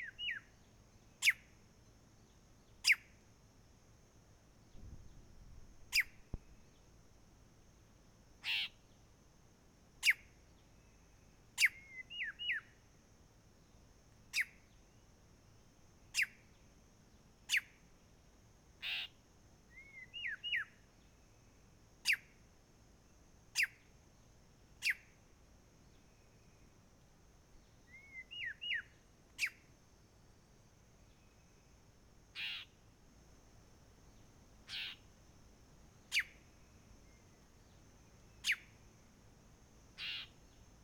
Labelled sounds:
White-lined Antbird (Myrmoborus lophotes)
- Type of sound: ? song